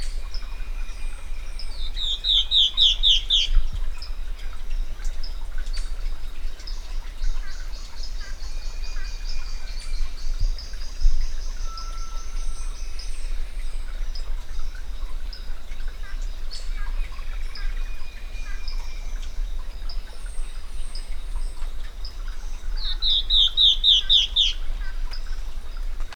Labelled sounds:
Star-throated Antwren (Rhopias gularis)
- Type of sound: song